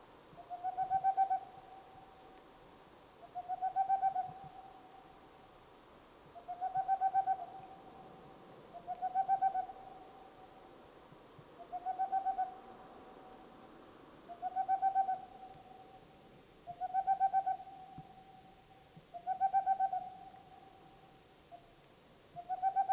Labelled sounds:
Boreal Owl (Aegolius funereus)
- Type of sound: song
- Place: Nanchez, Jura, Bourgogne-Franche-Comté, France
- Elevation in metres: 1000
- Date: 2021-03-24 20:00